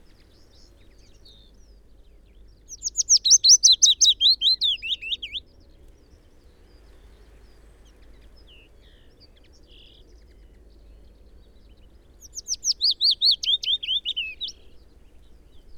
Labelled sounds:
Willow Warbler (Phylloscopus trochilus)
- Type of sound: song
- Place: Ryedale District (near Helperthorpe), North Yorkshire, England, United Kingdom
- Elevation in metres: 90
- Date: 2016-05-11 06:10